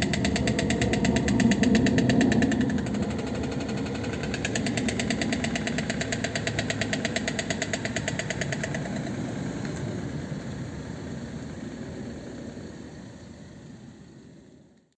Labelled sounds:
White Stork (Ciconia ciconia)
- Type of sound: song